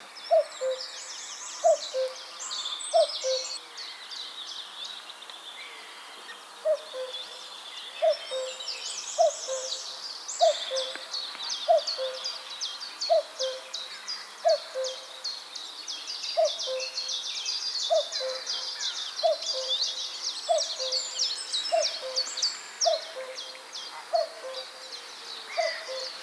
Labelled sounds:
Common Cuckoo (Cuculus canorus)
- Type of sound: song
- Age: adult
- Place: Ammersee S, near Pähl, Upper Bavaria, Bavaria, Germany
- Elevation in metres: 550
- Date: 2019-04-28 09:42